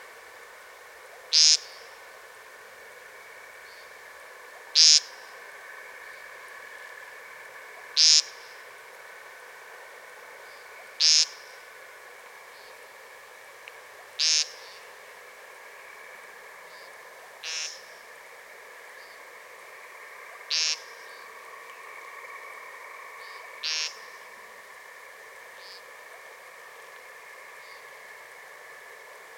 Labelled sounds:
American Woodcock (Scolopax minor)